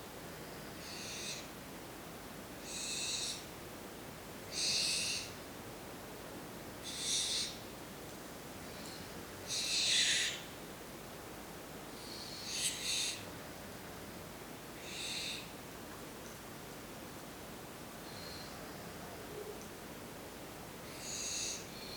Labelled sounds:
Western Barn Owl (Tyto alba)